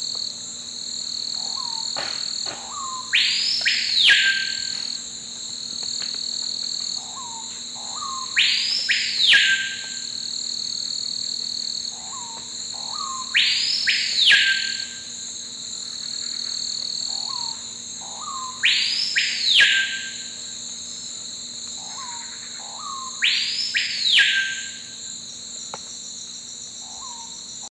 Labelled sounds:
Screaming Piha (Lipaugus vociferans)
- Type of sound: song